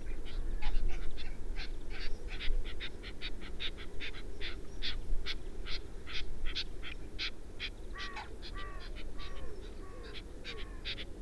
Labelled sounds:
Red-legged Partridge (Alectoris rufa)
- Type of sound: call